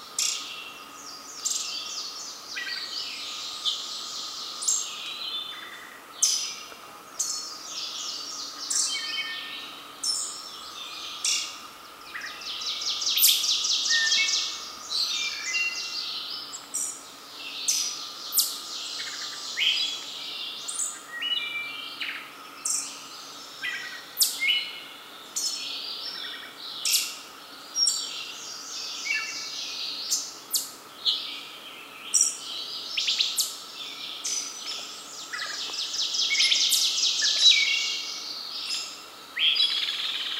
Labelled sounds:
Wood Thrush (Hylocichla mustelina)
- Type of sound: song